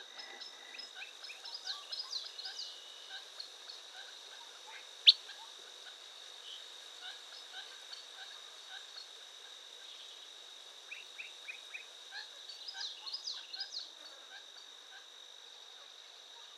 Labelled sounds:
Western Kingbird (Tyrannus verticalis)
- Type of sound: call